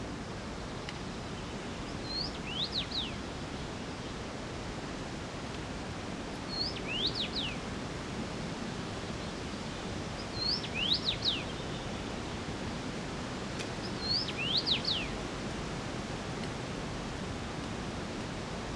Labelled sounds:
Common Rosefinch (Carpodacus erythrinus)